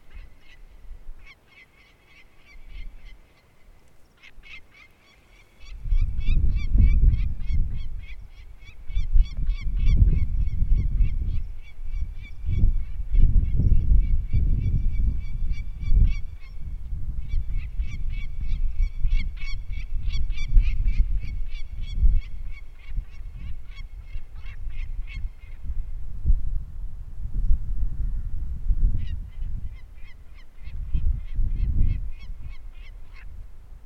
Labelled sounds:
Peregrine Falcon (Falco peregrinus)
- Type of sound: alarm call